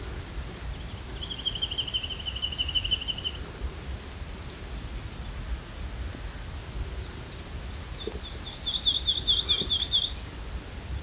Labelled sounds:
Woodlark (Lullula arborea)
- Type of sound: song
- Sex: male
- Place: Arrondissement de Figeac (near Espédaillac), Lot, Occitanie, France
- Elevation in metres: 360
- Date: 2024-02-04 16:00